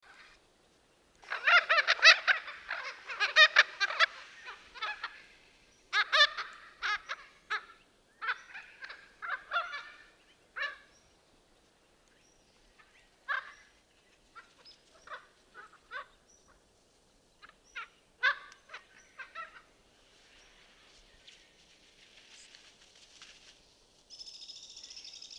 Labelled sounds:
Maroon-fronted Parrot (Rhynchopsitta terrisi)
- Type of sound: call
- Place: El Hondable nesting cliffs, Nuevo León, Mexico
- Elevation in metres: 2400
- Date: 2016-06-08 11:00
- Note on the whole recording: Calls from a couple of small flocks flying around near the nesting cliffs